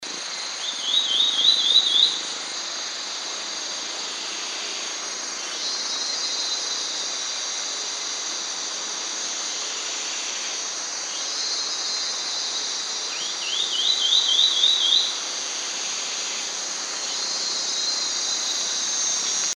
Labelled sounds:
Great Iora (Aegithina lafresnayei)
- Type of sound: song
- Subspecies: lafresnayei
- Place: Khao Nor Chu Chi, Krabi, Thailand
- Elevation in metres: 70
- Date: 2008-06-14 15:38